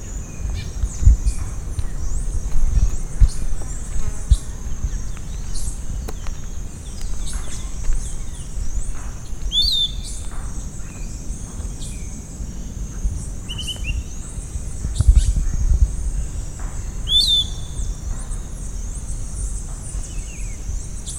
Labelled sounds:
Piratic Flycatcher (Legatus leucophaius)
- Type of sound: call